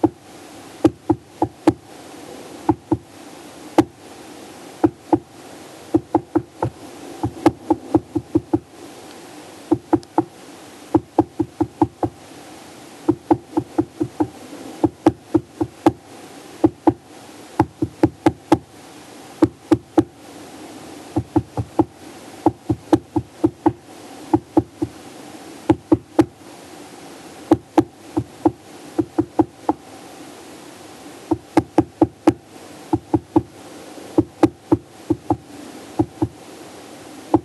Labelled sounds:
Black Woodpecker (Dryocopus martius)
- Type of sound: drumming